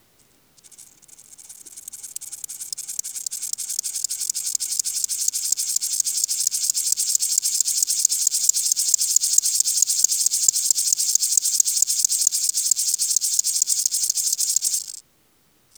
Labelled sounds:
Chorthippus apricarius
- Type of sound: calling song
- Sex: male
- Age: adult
- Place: Wijlre, Wrakelberg, Netherlands
- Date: 1992-08-22
- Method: studio recording
- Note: op 0.08, iets te hard